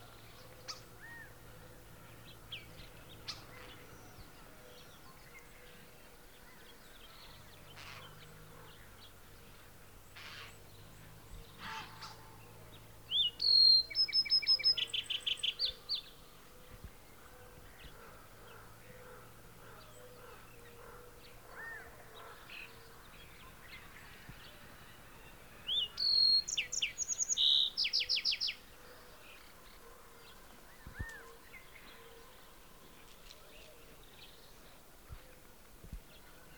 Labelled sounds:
Lark Sparrow (Chondestes grammacus)
- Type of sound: song